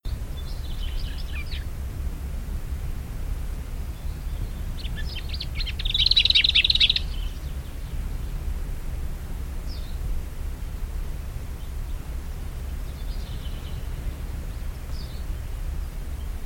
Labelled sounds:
Lesser Whitethroat (Curruca curruca)
- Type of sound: song
- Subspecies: curruca
- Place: Totten, Anholt, Norddjurs Municipality, Central Denmark Region, Denmark
- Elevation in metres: 0
- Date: 2014-06-01 07:00